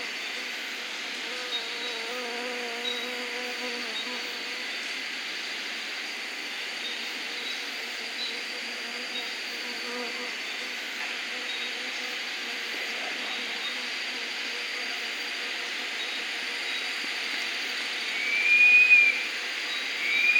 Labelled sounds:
Crested Partridge (Rollulus rouloul)
- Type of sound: song